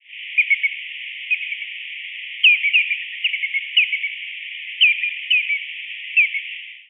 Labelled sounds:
Common Redshank (Tringa totanus)
- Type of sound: alarm call, flight call
- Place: Momas, Pyrénées-Atlantiques, Aquitaine, France
- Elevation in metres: 150
- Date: 2013-09-01 11:00